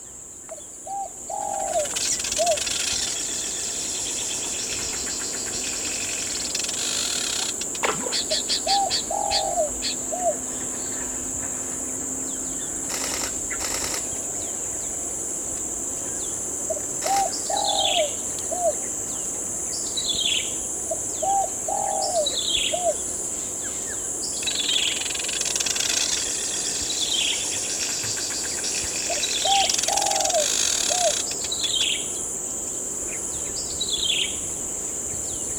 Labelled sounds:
Golden-backed Weaver (Ploceus jacksoni)
- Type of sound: song
- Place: Kranji Marshes, Singapore
- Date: 2021-08-29 09:18